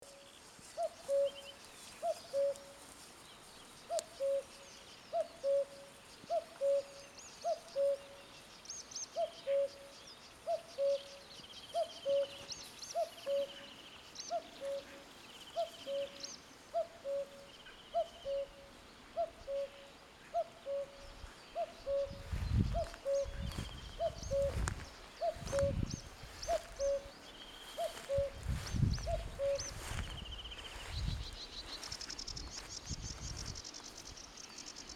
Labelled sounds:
Common Cuckoo (Cuculus canorus)
- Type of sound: song
- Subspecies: canorus
- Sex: male
- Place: Toky, Pidvolochys'kyi district, Ternopil's'ka oblast, Ukraine
- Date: 2020-05-17 12:36